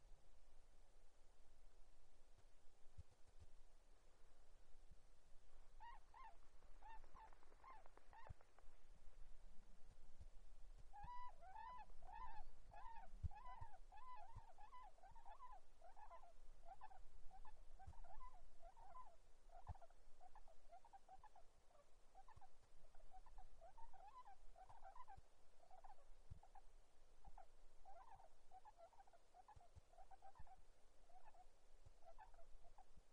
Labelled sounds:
Tundra Swan (Cygnus columbianus)
- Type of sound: call
- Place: Itkillik Lake, Alaska, United States
- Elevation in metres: 686
- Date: 2019-06-21
- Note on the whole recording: Site located on the eastern shoreline of Itkillik Lake, approximately 35 meters from the water. Gently sloping terrain above the site was drained by numerous small seepages and creeks. Viereck Class II.C.2.b. Open Mixed Low Shrub - Sedge Tussock Tundra Scrub